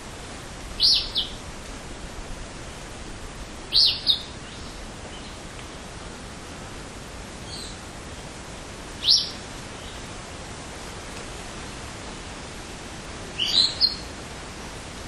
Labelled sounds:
Micronesian Myzomela (Myzomela rubratra)
- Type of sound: song